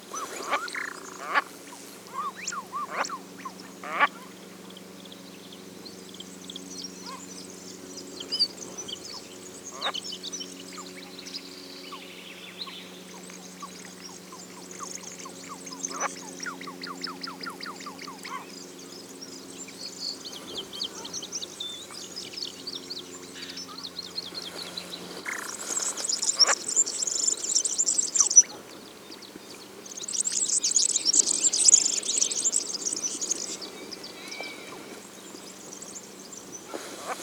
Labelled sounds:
Common Shelduck (Tadorna tadorna)
- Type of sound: alarm call, song
- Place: Île de Ré, France
- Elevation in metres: 0
- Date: 2019-05-12 08:00